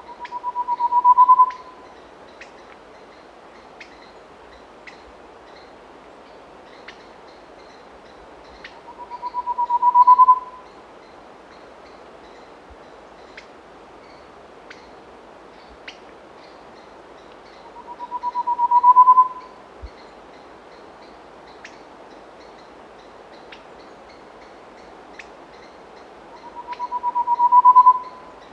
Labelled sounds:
Grey-naped Antpitta (Grallaria griseonucha)
- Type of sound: song